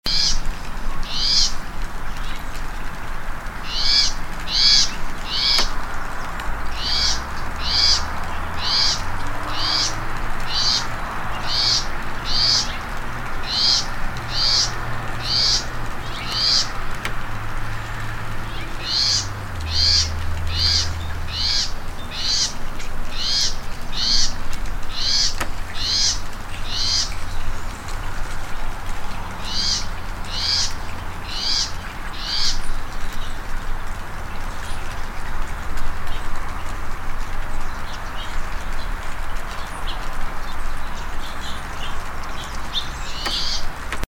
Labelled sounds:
Warbling Vireo (Vireo gilvus)
- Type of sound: call
- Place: Swan Lake, Victoria, Vancouver Island, BC, Canada
- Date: 2012-08-26 07:44